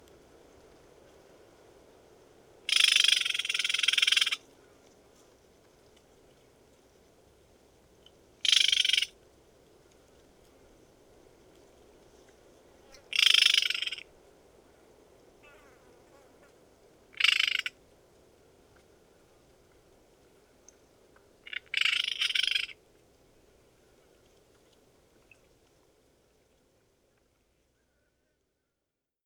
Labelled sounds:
Clamorous Reed Warbler (Acrocephalus stentoreus)
- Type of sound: alarm call, call
- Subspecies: brunnescens
- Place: Khawr Dhurf, Oman
- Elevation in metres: 0
- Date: 2018-11-15 10:03